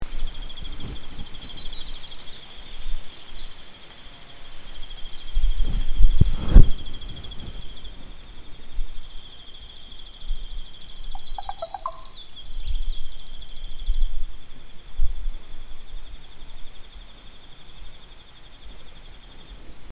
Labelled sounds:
Blue-necked Tanager (Stilpnia cyanicollis)
- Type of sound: song
- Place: Ebéjico, Antioquia, Colombia
- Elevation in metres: 1100
- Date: 2017-06-30 09:00
- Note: Not sure but maybe different individual as XC454478